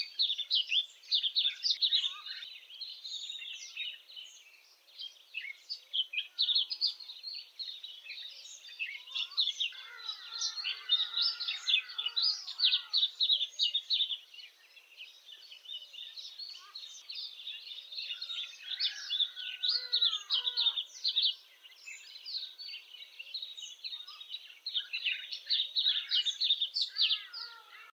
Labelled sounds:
Orange River White-eye (Zosterops pallidus)
- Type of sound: song
- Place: City of Matlosana (near Klerksdorp), Southern DC, North West, South Africa
- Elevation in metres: 1400
- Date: 2022-03-19 05:00